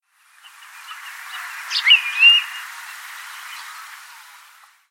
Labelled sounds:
Grey Plover (Pluvialis squatarola)
- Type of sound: call
- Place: Port Alfred, Eastern Cape, South Africa
- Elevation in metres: 0
- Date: 2017-02-11 08:56